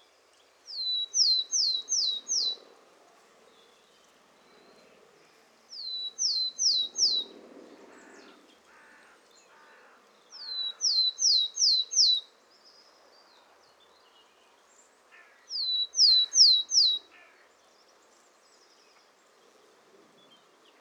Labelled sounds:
Willow Tit (Poecile montanus)
- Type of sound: song